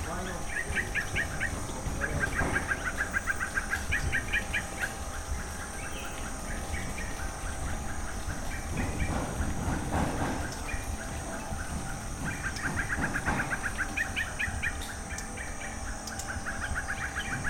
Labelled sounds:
Little Greenbul (Eurillas virens)
- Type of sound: call